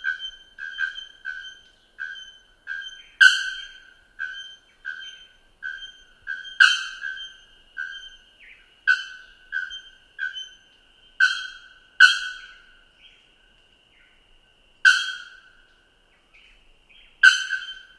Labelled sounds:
Bare-throated Bellbird (Procnias nudicollis)
- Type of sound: song